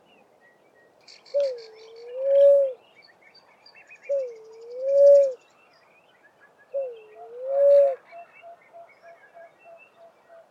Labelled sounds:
Namaqua Dove (Oena capensis)
- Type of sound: call
- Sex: male
- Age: adult
- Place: Aberdeen Plain (near Noagashoogte), Sarah Baartman District Municipality, Eastern Cape, South Africa
- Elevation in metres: 550
- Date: 2023-03-12 07:30
- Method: in the hand
- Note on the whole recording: The male dove was singing from a tree in front of me. It could not see me. It was a calm warm summer's morning just after the dawn chorus